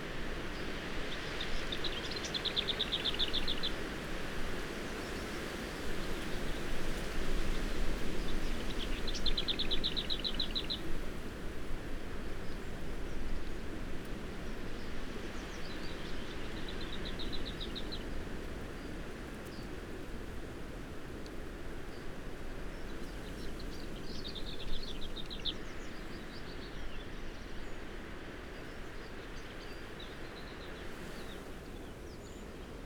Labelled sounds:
Lesser Whitethroat (Curruca curruca)
- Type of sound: song